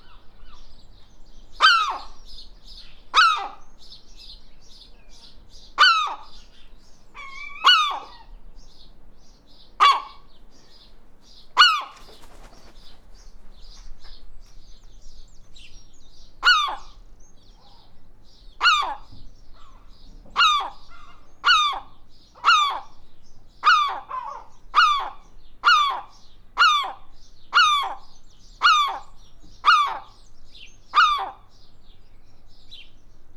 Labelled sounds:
European Herring Gull (Larus argentatus)